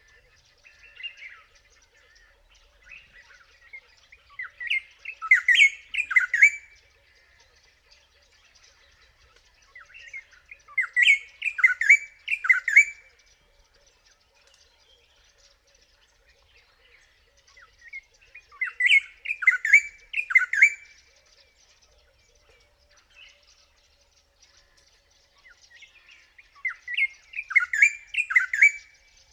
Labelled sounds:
White-browed Robin-Chat (Cossypha heuglini)
- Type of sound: song